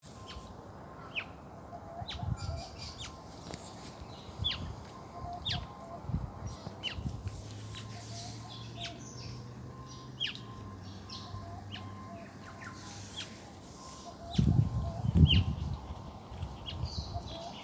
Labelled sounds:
White-gaped Honeyeater (Stomiopera unicolor)
- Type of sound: call
- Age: adult
- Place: Nightcliff, Darwin Municipality, Northern Territory, Australia
- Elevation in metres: 10
- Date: 2021-12-11 06:56
- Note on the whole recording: single bird calling while foraging